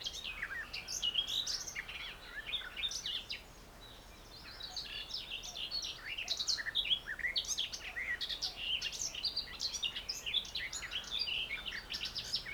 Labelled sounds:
Barred Warbler (Curruca nisoria)
- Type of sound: song